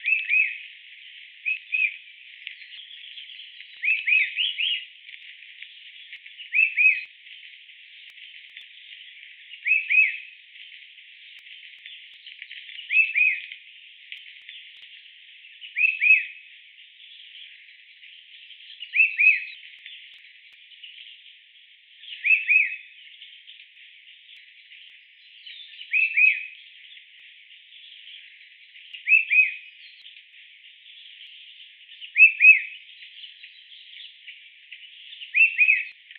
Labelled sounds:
Red-tailed Vanga (Calicalicus madagascariensis)
- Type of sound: call
- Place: Moramanga, Toamasina, Madagascar
- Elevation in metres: 1000
- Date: 2015-11-12 07:00